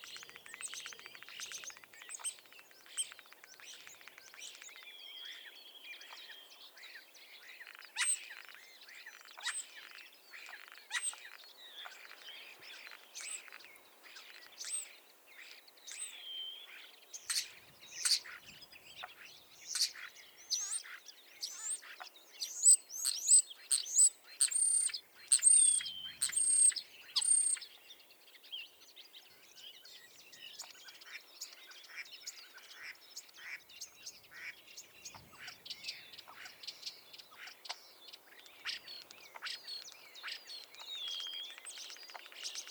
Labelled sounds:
Common Starling (Sturnus vulgaris)
- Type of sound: song